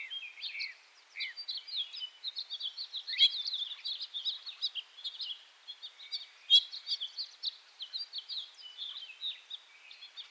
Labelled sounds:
Hooded Oriole (Icterus cucullatus)
- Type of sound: call